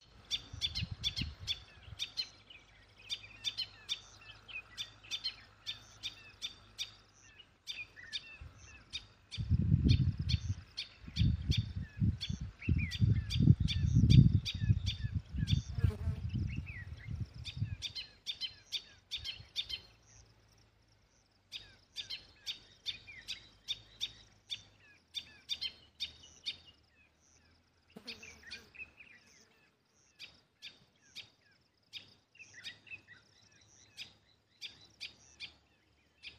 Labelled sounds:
Trilling Cisticola (Cisticola woosnami)
- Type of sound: call
- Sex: male
- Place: Missenyi, old kagera sugar, Kagera Region, Tanzania
- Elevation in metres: 1200
- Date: 2023-03-18 13:45
- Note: presumed to be a male